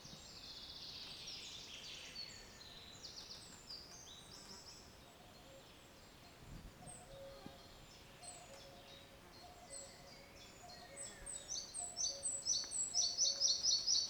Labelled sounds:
Red-breasted Flycatcher (Ficedula parva)